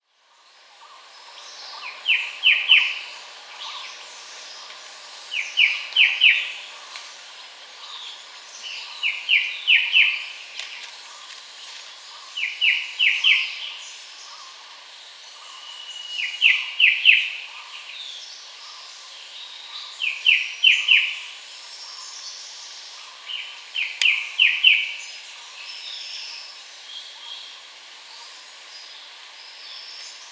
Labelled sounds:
Blyth's Shrike-babbler (Pteruthius aeralatus)
- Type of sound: song
- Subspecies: aeralatus
- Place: KM34.5 Ridge Fork, Doi Inthanon National Park, Thailand
- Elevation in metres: 1600
- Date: 2021-03-25 13:54